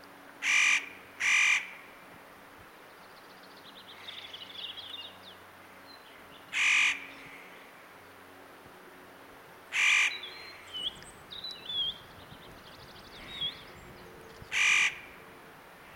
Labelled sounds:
Spotted Nutcracker (Nucifraga caryocatactes)
- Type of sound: call
- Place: Montmaur, Hautes-Alpes, Provence-Alpes-Côte d'Azur, France
- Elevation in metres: 1400
- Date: 2019-06-01 08:00